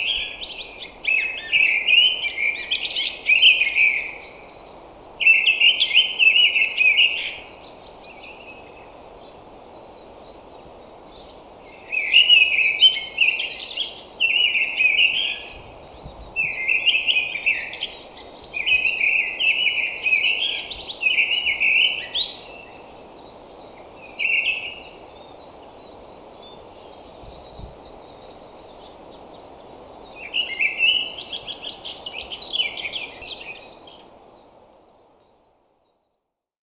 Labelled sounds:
Mistle Thrush (Turdus viscivorus)
- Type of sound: song